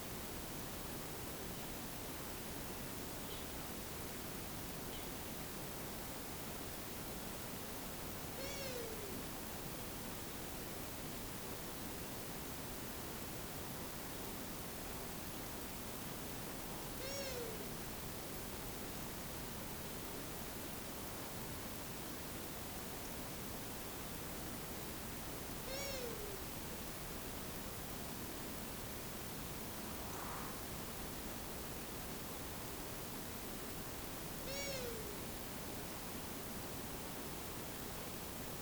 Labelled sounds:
Grey Partridge (Perdix perdix)